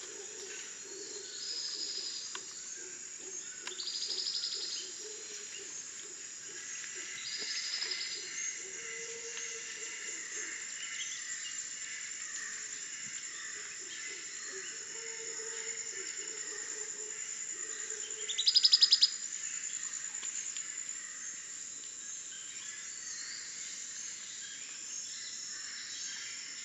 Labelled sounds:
Blue-crowned Manakin (Lepidothrix coronata)
- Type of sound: call